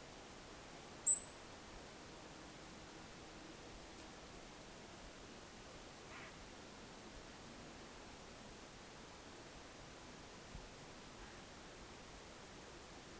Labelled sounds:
Common Firecrest (Regulus ignicapilla)
- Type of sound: call